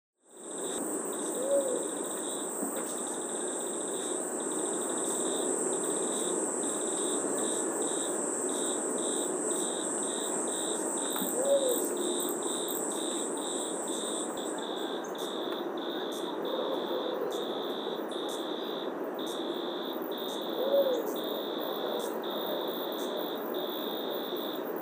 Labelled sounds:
Tolima Dove (Leptotila conoveri)
- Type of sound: song
- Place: Reserva Natural Orquídeas del Tolima, Ibagué, Tolima, Colombia
- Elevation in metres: 1300
- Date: 2017-08-15 17:30